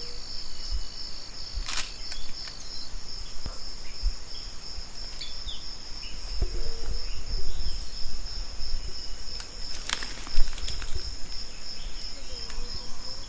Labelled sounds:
Striolated Manakin (Machaeropterus striolatus)
- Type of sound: song